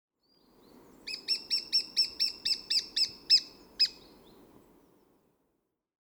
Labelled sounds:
Lesser Spotted Woodpecker (Dryobates minor)
- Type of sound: song
- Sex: male
- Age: adult
- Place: Stange, Hedmark, Norway
- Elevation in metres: 150
- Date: 2021-02-21 16:12